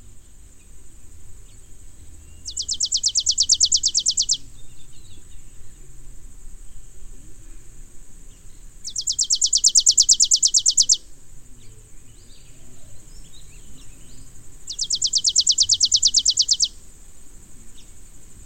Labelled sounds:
Chipping Sparrow (Spizella passerina)
- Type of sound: song